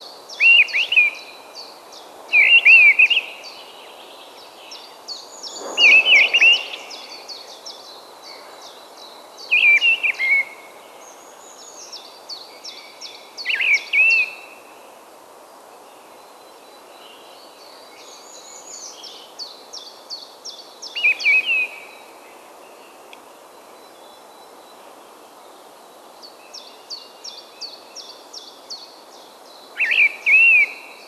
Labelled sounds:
Mistle Thrush (Turdus viscivorus)
- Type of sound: song
- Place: Siebentischwald, Augsburg, Bavarian Swabia, Bavaria, Germany
- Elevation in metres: 500
- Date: 2014-03-28 08:00